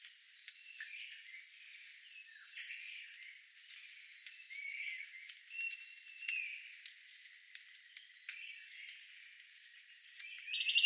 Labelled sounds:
Spotted Woodcreeper (Xiphorhynchus erythropygius)
- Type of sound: song